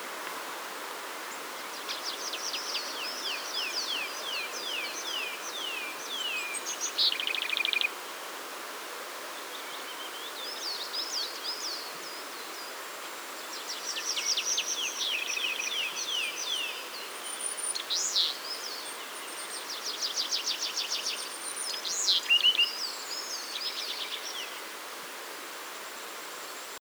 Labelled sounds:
Willow Tit (Poecile montanus)